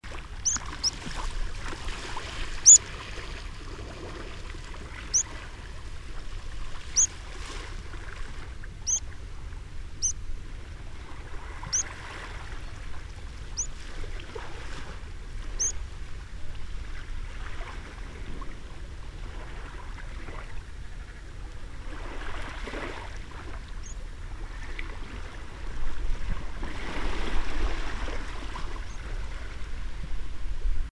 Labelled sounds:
European Rock Pipit (Anthus petrosus)
- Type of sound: flight call
- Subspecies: littoralis
- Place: Nowy Dwór Gdański County, Pomeranian Voivodeship, Poland
- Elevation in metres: 0
- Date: 2015-09-19 11:00
- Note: Migrating over the Sea